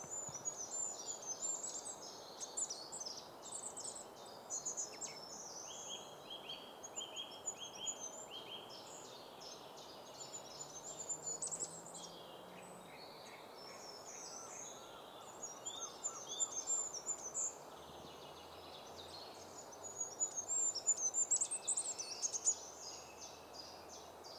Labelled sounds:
Goldcrest (Regulus regulus)
- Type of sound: song
- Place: Beijumerbos, Groningen, Groningen, Netherlands
- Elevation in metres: 0
- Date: 2021-03-25 8:30
- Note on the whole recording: Small forest near town, no sound correction, sunny morning, sitting on small tree. Seen but not certain about the species (seen against sun made observation difficult)